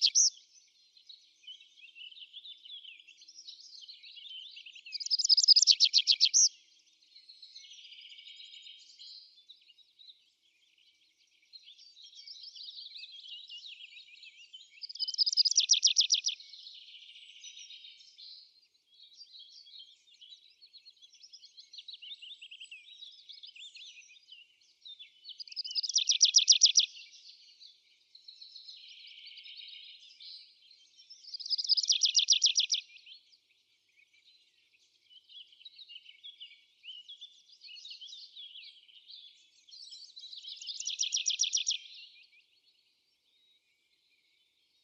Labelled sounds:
Tree Pipit (Anthus trivialis)
- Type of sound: song